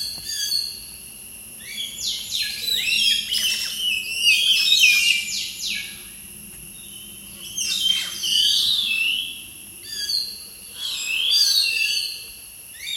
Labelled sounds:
Southern Hill Myna (Gracula indica)